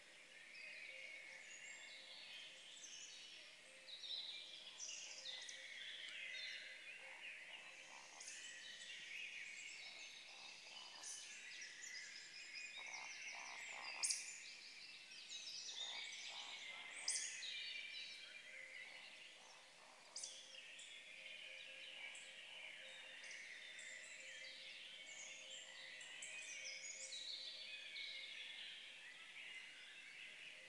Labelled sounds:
Eurasian Woodcock (Scolopax rusticola)
- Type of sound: flight call, song
- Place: Stolowe Mts. NP, Kudowa-Zdrój, kłodzki, Województwo dolnośląskie, Poland
- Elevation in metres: 750
- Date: 2022-06-23 03:55